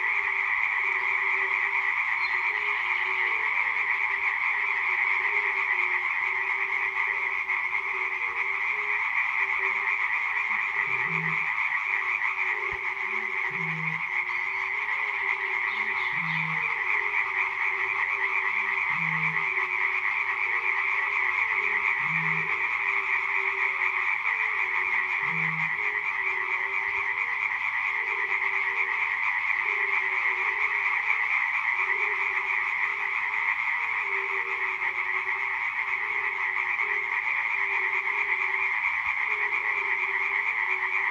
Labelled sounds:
Eurasian Bittern (Botaurus stellaris)
- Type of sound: song